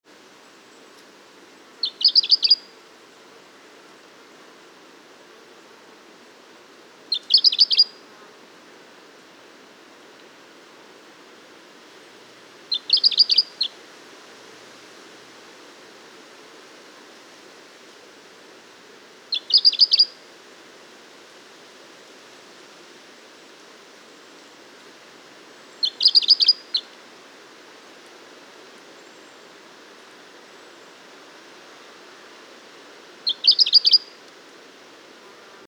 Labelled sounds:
Pink Robin (Petroica rodinogaster)
- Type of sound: song
- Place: Mt Wellington, TAS, Australia
- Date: 2012-01-02 18:41
- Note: Juvenil male